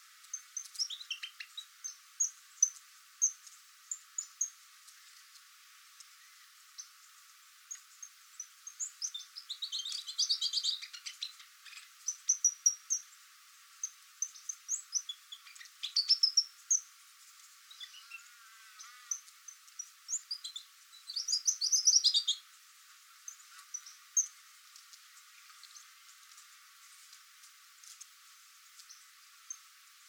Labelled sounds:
Black-throated Sparrow (Amphispiza bilineata)
- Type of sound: call